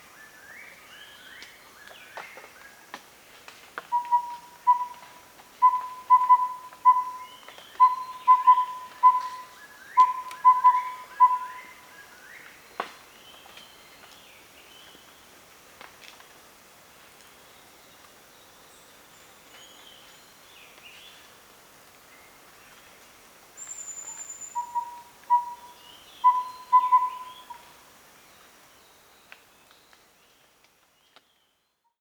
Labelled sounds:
Collared Owlet (Taenioptynx brodiei)
- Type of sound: song